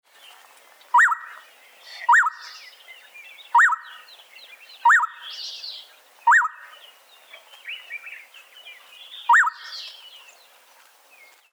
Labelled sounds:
Black-headed Gonolek (Laniarius erythrogaster)
- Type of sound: call
- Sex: male
- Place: Paraa, Murchinson Falls National Park, NW Uganda, Uganda
- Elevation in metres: 650
- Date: 2015-03-12 07:02